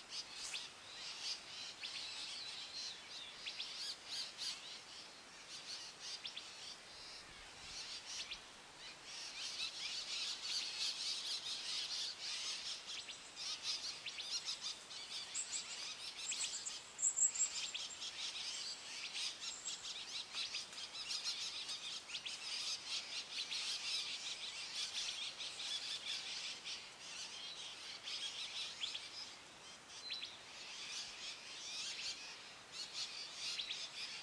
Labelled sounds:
Blue-winged Parakeet (Psittacula columboides)
- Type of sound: call